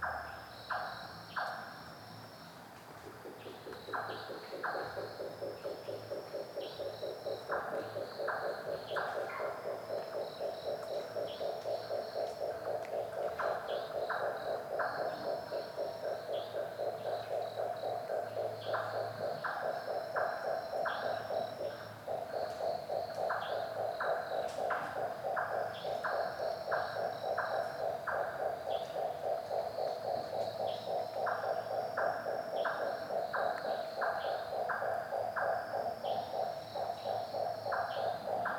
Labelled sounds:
Large-tailed Nightjar (Caprimulgus macrurus)
- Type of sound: song